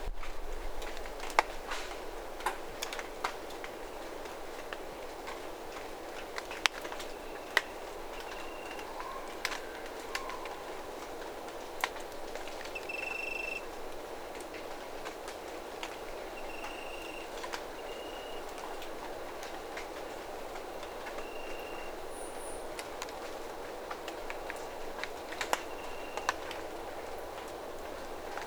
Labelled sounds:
Wattled Guan (Aburria aburri)
- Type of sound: song